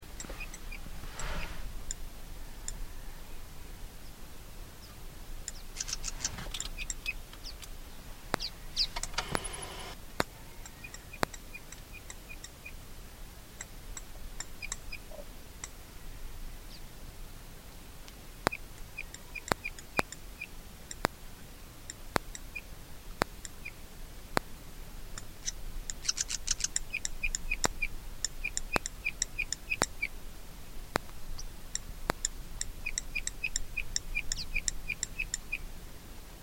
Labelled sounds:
Desert Cisticola (Cisticola aridulus)
- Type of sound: alarm call
- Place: Beaufort West, Central Karoo DC, Western Cape, South Africa
- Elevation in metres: 950
- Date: 2015-11-01 10:30